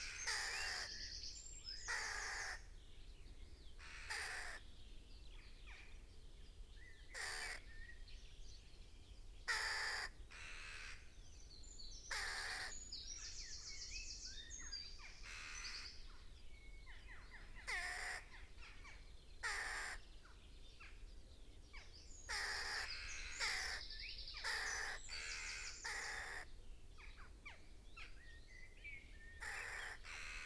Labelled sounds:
Western Jackdaw (Coloeus monedula)
- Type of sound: call